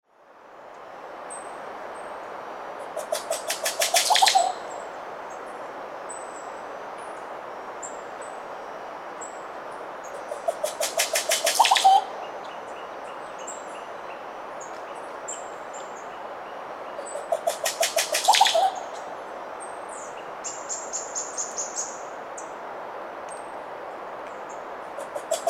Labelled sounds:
Russet-backed Oropendola (Psarocolius angustifrons)
- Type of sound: call, song
- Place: Aguas Calientes, Cuzco, Peru
- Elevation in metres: 2000
- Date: 2016-12-21
- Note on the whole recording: russet-backed in valley?